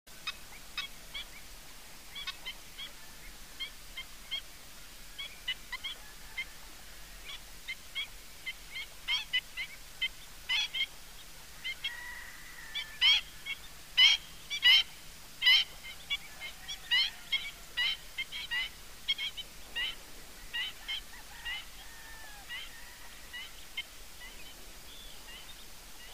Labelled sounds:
Black-winged Stilt (Himantopus himantopus)
- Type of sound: call
- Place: salinas de bonanza, sanlúcar de barrameda, cádiz, andalucía, Spain
- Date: 2016-08-07